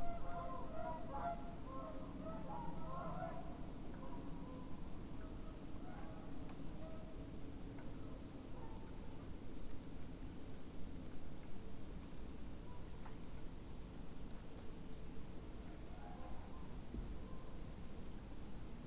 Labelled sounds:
Whooper Swan (Cygnus cygnus)